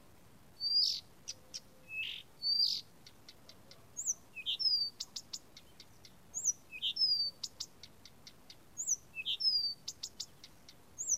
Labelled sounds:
Blyth's Reed Warbler (Acrocephalus dumetorum)
- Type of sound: song